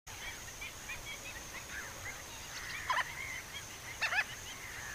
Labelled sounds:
Gull-billed Tern (Gelochelidon nilotica)
- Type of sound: flight call
- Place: brazo del este, sevilla, andalucía, Spain
- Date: 2016-03-29